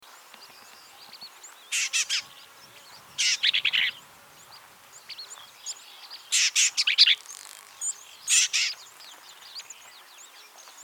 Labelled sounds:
Rattling Cisticola (Cisticola chiniana)
- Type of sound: song
- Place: Below South Pare Mts, Kilimanjaro Region, Tanzania
- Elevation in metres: 800
- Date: 2017-10-25 13:33